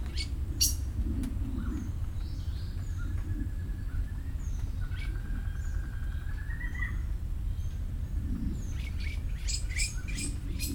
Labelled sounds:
Blue-black Grosbeak (Cyanoloxia cyanoides)